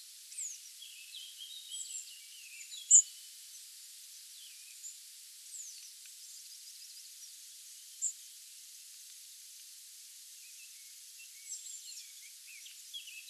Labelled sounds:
Eurasian Wren (Troglodytes troglodytes)
- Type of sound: begging call